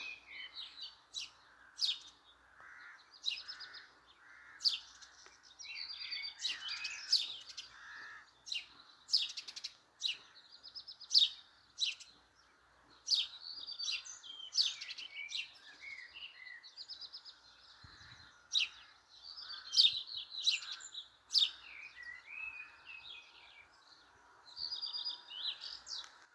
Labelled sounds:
Common Redstart (Phoenicurus phoenicurus)